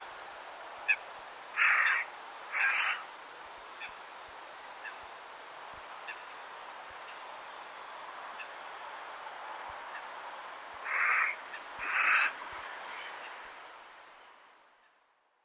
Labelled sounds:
Carrion Crow (Corvus corone)
- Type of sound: call
- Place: Shorncote, England, United Kingdom
- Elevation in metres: 90
- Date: 2014-08-30 12:30